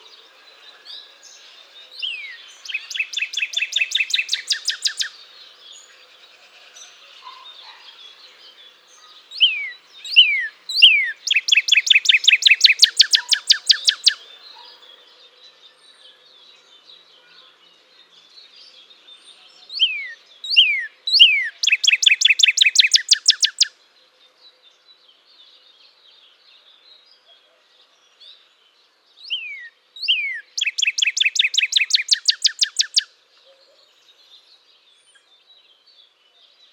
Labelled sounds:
Northern Cardinal (Cardinalis cardinalis)
- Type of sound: song